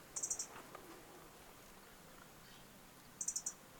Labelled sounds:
Asian Brown Flycatcher (Muscicapa dauurica)
- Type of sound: call
- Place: Dhofar Governorate, Oman
- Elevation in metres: 130
- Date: 2019-11-15 09:00
- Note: Vagrant in Oman Not filtered, ME66 + ZOOM H4